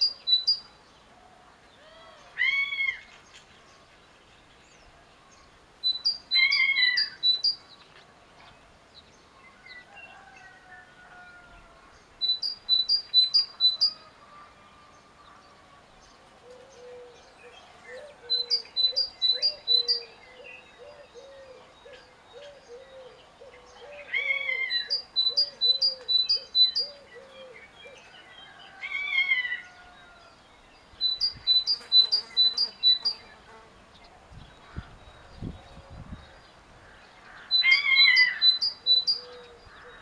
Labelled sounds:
Great Tit (Parus major)
- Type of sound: song